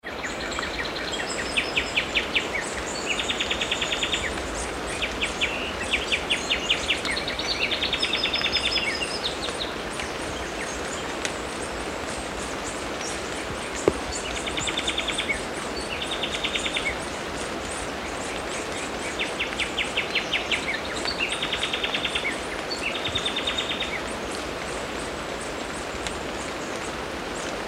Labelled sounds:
Sepia-brown Wren (Cinnycerthia olivascens)
- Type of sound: song
- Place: Zamora-Chinchipe: Reserva Tapichalaca, near Q. Cristopher Parson, Ecuador
- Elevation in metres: 2000
- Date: 2004-02-09 08:45